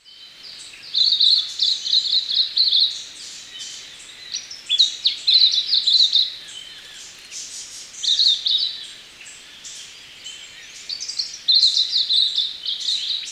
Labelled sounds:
Silvereye (Zosterops lateralis)
- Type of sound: song
- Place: Barrington Tops, New South Wales, Australia
- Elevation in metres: 1400
- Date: 2014-11-03 09:00